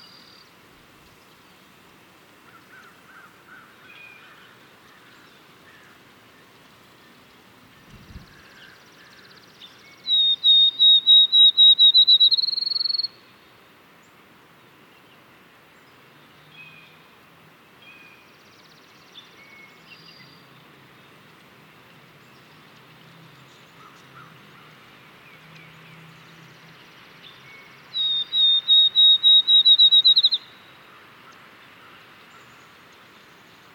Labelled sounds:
Field Sparrow (Spizella pusilla)
- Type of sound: song